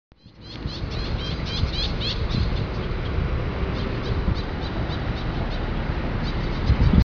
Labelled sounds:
White-breasted Woodswallow (Artamus leucorynchus)
- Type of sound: call
- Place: Clark, Mabalacat City, Pampanga, Central Luzon, Philippines
- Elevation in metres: 200
- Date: 2014-01-09 17:52
- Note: A single flying bird that gives out the call